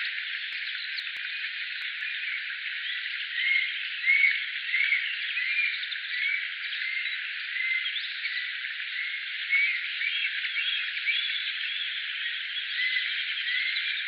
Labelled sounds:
Black Stork (Ciconia nigra)